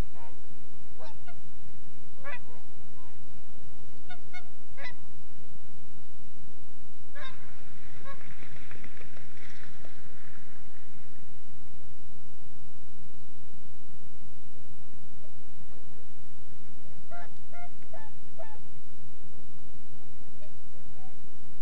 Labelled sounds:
Whooper Swan (Cygnus cygnus)
- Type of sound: nocturnal flight call